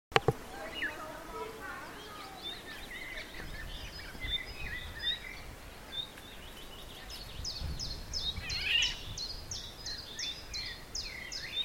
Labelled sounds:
Eurasian Golden Oriole (Oriolus oriolus)
- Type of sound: call
- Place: Castricum, Castricum, Noord-Holland, Netherlands
- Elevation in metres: 10
- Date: 2011-05-21 11:00